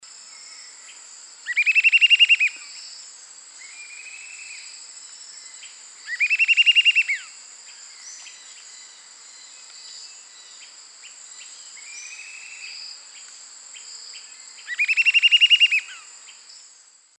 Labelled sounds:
Sibilant Sirystes (Sirystes sibilator)
- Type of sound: song
- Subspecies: sibilator
- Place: Itacarambi, MG, Brazil
- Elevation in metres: 550
- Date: 1999-12-19 18:34
- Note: Fazenda Nossa Senhora da Aparecida. Semi-deciduous forest. Two birds